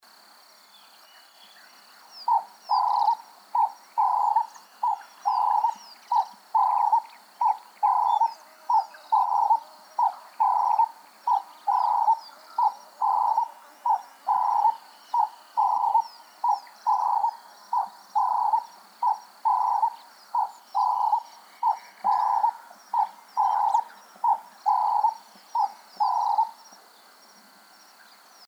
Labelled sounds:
Ring-necked Dove (Streptopelia capicola)
- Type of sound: call, flight call
- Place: Ikoma, Mara, Tanzania
- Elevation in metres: 1400
- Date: 2011-11-16 08:23